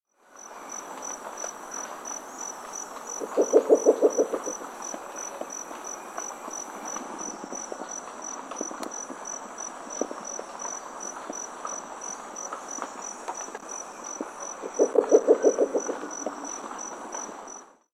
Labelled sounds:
Spectacled Owl (Pulsatrix perspicillata)
- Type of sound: song
- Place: Caño Colorado, Monagas, Venezuela
- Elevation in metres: 0
- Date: 1994-08-25
- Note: ID certainty 100%. (Archiv. tape 10 side B track 33 seq. A)